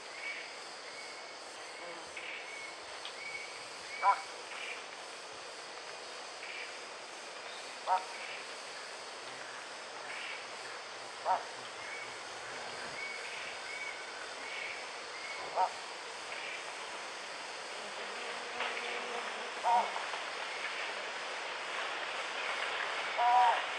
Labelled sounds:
Broad-billed Motmot (Electron platyrhynchum)